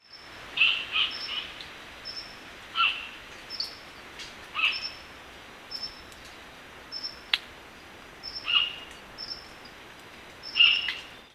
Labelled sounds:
Hodgson's Frogmouth (Batrachostomus hodgsoni)
- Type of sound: call
- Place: Upper Border Police Checkpoint, Doi Lang, Thailand
- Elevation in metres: 2000
- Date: 2016-03-04 21:30